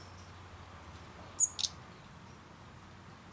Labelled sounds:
Black Redstart (Phoenicurus ochruros)
- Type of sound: begging call
- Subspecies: gibraltariensis
- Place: Ziefen, Liestal, Basel-Landschaft, Switzerland
- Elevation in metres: 420